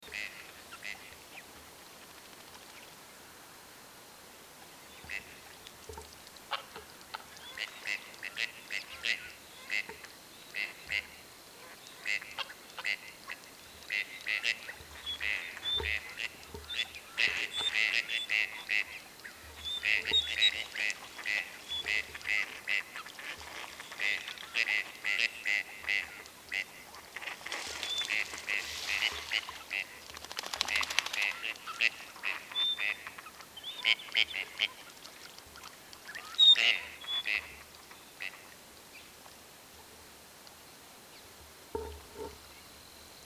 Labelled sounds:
Gadwall (Mareca strepera)
- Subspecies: strepera
- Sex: male
- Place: Tablas de Daimiel (near Daimiel), Ciudad Real, Castilla-La Mancha, Spain
- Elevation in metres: 600
- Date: 2015-04-03 10:00